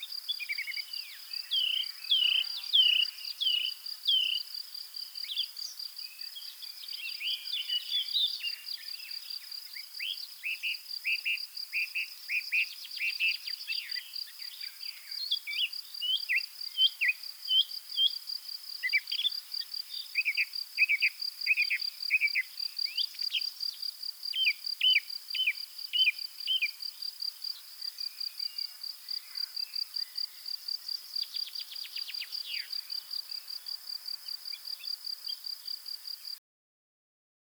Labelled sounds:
Song Thrush (Turdus philomelos)
- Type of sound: song